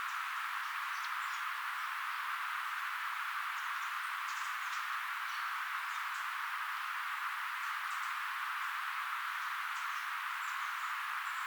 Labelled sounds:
Ashy-throated Bush Tanager (Chlorospingus canigularis)
- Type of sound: song